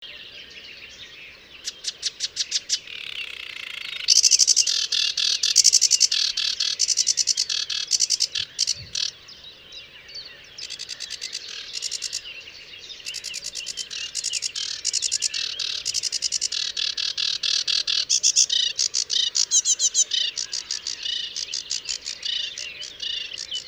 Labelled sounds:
Sedge Warbler (Acrocephalus schoenobaenus)
- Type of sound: song
- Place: Saint-Michel-en-Brenne, Indre, Centre, France
- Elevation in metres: 90
- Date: 2013-06-12 06:00